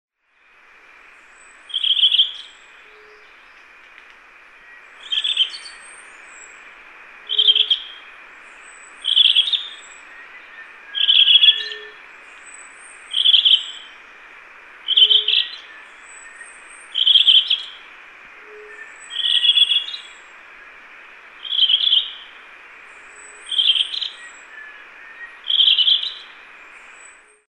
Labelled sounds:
Glossy-black Thrush (Turdus serranus)
- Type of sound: song
- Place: Pico Humboldt trail, Merida, Venezuela
- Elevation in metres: 2000
- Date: 1997-04-19 07:30
- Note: ID certainty 100%. (Archiv. tape 59 side A track 17 seq. A)